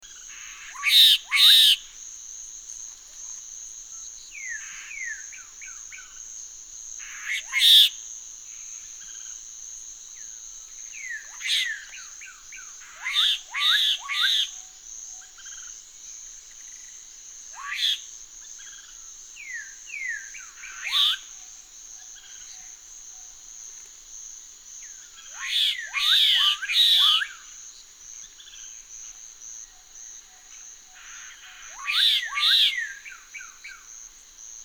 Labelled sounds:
Black-capped Donacobius (Donacobius atricapilla)
- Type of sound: song
- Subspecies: nigrodorsalis
- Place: El Para, east of Archidona, Napo, Ecuador
- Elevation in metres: 250
- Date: 2011-01-14 10:30